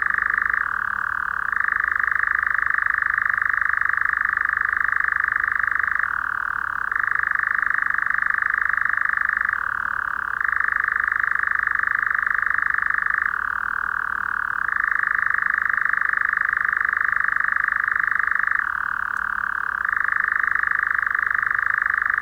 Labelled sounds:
European Nightjar (Caprimulgus europaeus)